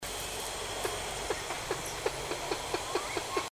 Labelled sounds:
Allen's Gallinule (Porphyrio alleni)
- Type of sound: call
- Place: Ankarafantsika National Park, Mahajanga Province, Madagascar
- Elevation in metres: 180
- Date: 2013-12-03 16:00